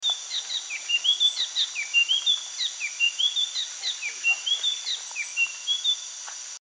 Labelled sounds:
Philippine Magpie-Robin (Copsychus mindanensis)
- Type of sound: song
- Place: Mindanao: Bislig; PICOP, Philippines
- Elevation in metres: 100
- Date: 2010-04-18